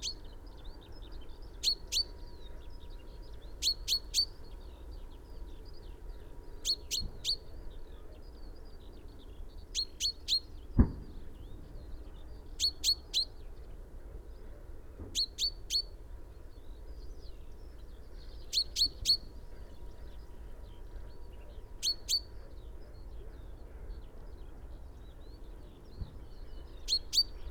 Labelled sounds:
Common Chaffinch (Fringilla coelebs)